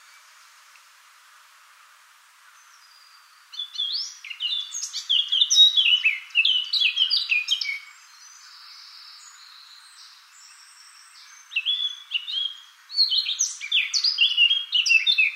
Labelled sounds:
Eurasian Blackcap (Sylvia atricapilla)
- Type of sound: song